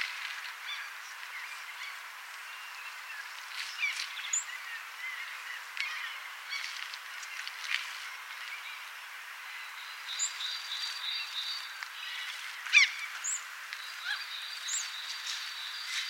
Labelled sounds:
Hawfinch (Coccothraustes coccothraustes)